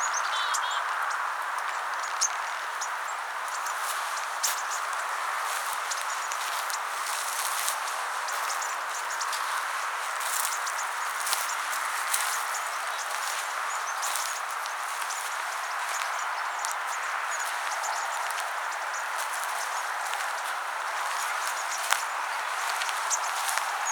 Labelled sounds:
American Bushtit (Psaltriparus minimus)
- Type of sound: call